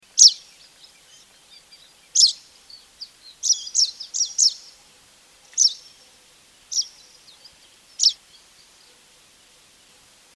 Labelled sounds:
Berthelot's Pipit (Anthus berthelotii)
- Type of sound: call
- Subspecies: berthelotii
- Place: Vega de Rio Palmas, Fuerteventura, Spain
- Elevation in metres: 220
- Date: 2016-08-12